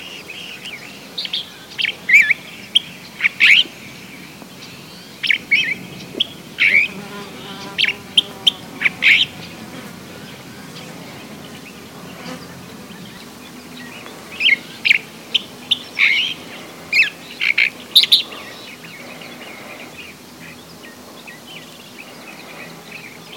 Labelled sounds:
California Thrasher (Toxostoma redivivum)
- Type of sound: song
- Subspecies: redivivum
- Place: Los Padres National Forest, Santa Barbara, California, United States
- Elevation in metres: 1700
- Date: 2017-09-11 11:00